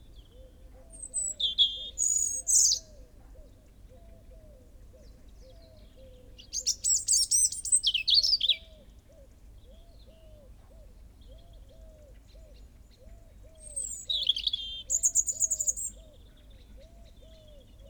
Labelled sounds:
European Robin (Erithacus rubecula)
- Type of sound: song